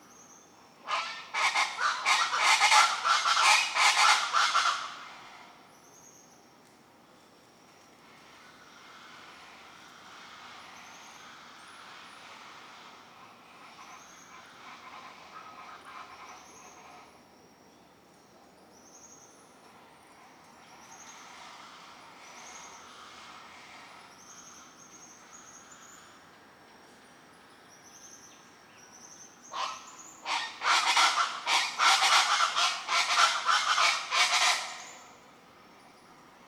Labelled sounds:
Colombian Chachalaca (Ortalis columbiana)
- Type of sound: call